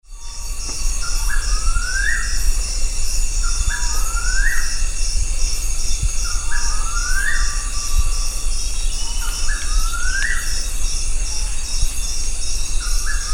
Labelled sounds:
Silky-tailed Nightjar (Antrostomus sericocaudatus)
- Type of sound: song
- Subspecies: mengeli
- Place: Manu Wildlife Centre, Madre de Dios, Peru
- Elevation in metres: 260
- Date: 2009-09-18 19:05